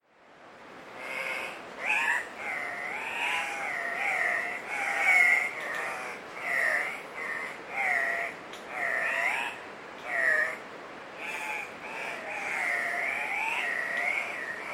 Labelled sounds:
Andean Cock-of-the-rock (Rupicola peruvianus)
- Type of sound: song
- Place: San Isidro - Andes, Venezuela
- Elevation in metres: 1500
- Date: 1998-12-19 00:00
- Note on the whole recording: SONG AT LEK